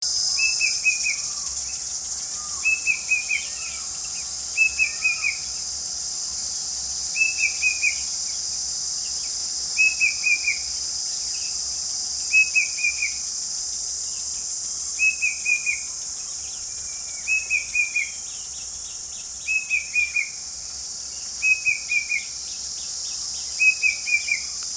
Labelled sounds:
Banded Bay Cuckoo (Cacomantis sonneratii)
- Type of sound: call
- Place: Manipal, Udupi, Karnataka, India
- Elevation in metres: 100
- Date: 2018-04-29 08:30